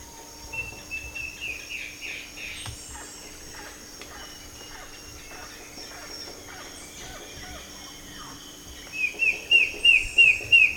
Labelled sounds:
Black-headed Antbird (Percnostola rufifrons)